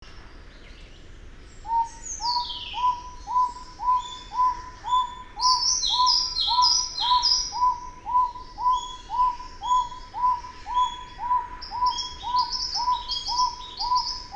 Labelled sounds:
Wonga Pigeon (Leucosarcia melanoleuca)
- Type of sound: song
- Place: Lamington National Park (near O'reilly), Queensland, Australia
- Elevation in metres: 900
- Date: 2011-10-24 05:00